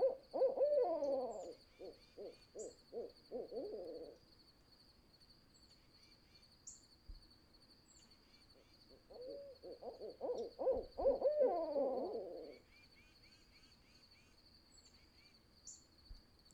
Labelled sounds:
Barred Owl (Strix varia)
- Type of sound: call